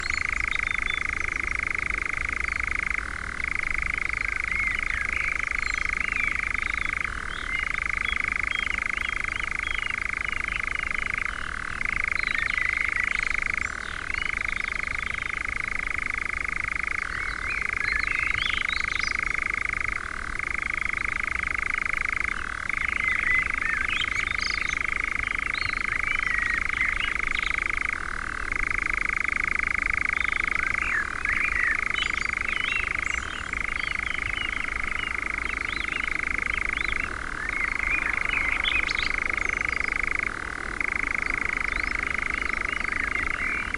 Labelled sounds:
European Nightjar (Caprimulgus europaeus)
- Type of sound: song
- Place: Ashdown Forest, Sussex, United Kingdom
- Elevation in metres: 220
- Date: 2014-06-21 03:30